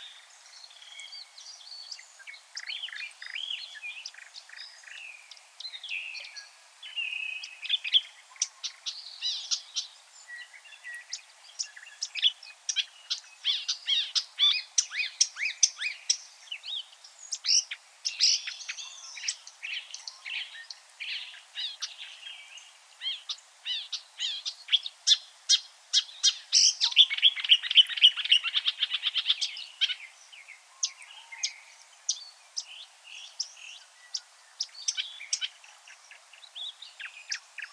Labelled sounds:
Marsh Warbler (Acrocephalus palustris)
- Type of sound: song